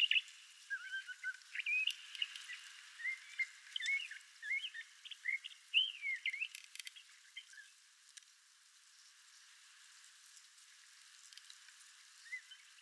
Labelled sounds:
LeConte's Thrasher (Toxostoma lecontei)
- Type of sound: song